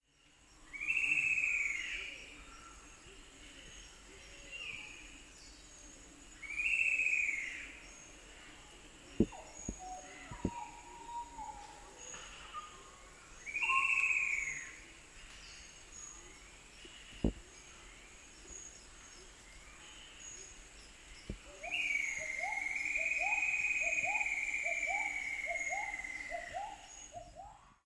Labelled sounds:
Yellow-billed Kingfisher (Syma torotoro)
- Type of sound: call
- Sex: male
- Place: Kwatu Lodge, Ketu River (Elevala River tributary), Western Province, Papua New Guinea
- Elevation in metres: 40
- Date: 2017-07-30 09:00
- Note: Not seen; calling from forest out of view. Also Amboyna (Slender-billed) Cuckoo-Dove from 00:22